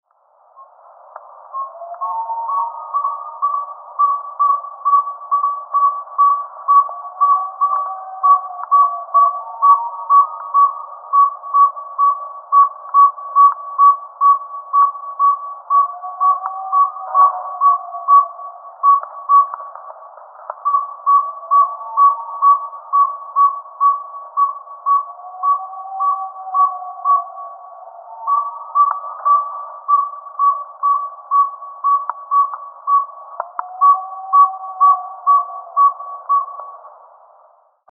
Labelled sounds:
Northern Saw-whet Owl (Aegolius acadicus)
- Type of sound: song
- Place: Longbow Lake, Kenora, Canada
- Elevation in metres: 320
- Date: 2006-06-05 22:00
- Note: Score for entire series of notes